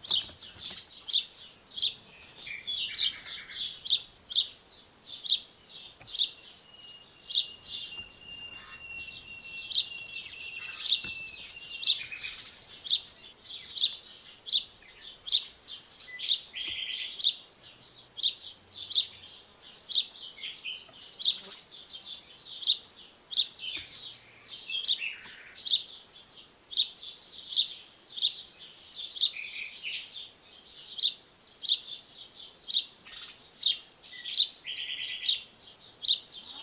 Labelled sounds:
House Sparrow (Passer domesticus)